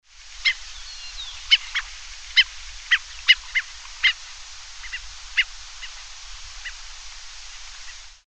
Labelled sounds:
Long-tailed Meadowlark (Leistes loyca)
- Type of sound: call
- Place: PN Quebrada del Condorito, Cordoba, Argentina
- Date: 2007-05-31